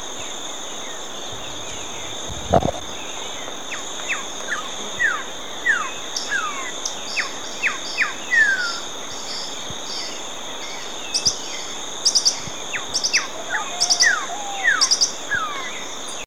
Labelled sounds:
Blue-grey Saltator (Saltator coerulescens)
- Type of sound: song